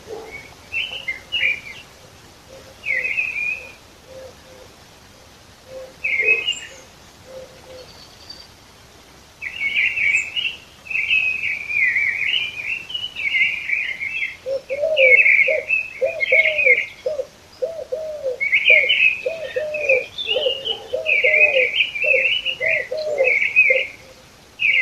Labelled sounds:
Eurasian Collared Dove (Streptopelia decaocto)